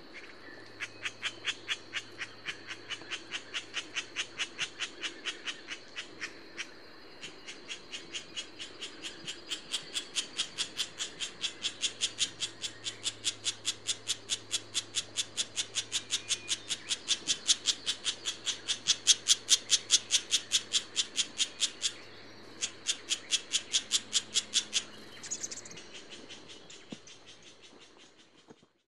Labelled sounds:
Fiji Shrikebill (Clytorhynchus vitiensis)
- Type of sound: alarm call